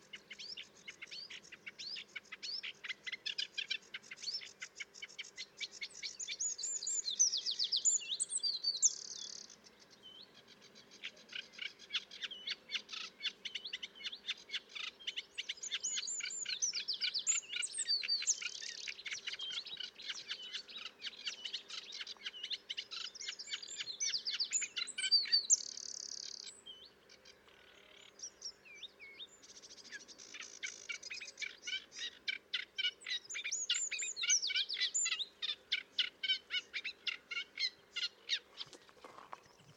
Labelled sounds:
Eurasian Reed Warbler (Acrocephalus scirpaceus)
- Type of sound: song